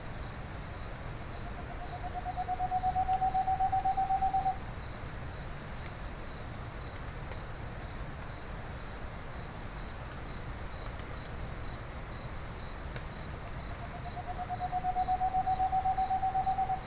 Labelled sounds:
Moustached Antpitta (Grallaria alleni)
- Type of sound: song
- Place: Otun Quimbaya, Pereira, Risaralda, Colombia
- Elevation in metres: 1943
- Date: 2011-02-14 07:51
- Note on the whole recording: After playback. Distance to mic. 5m, seen singing 2m above ground from small angled branch